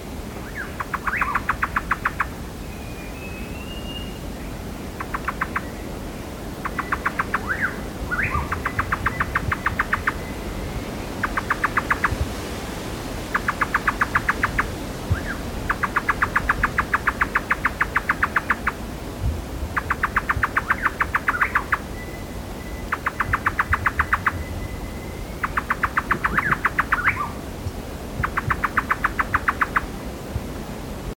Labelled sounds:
Blackish Tapaculo (Scytalopus latrans)
- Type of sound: song